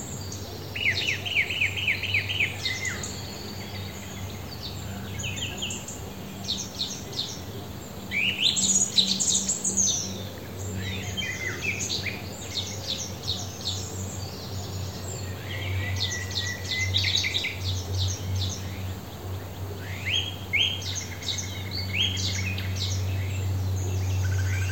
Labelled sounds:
Song Thrush (Turdus philomelos)
- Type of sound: song